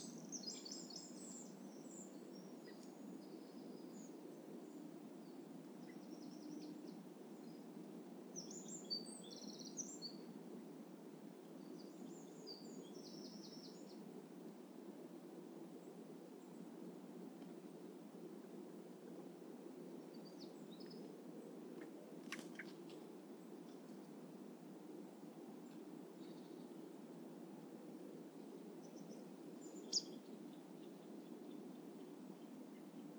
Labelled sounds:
Redwing (Turdus iliacus)
- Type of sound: call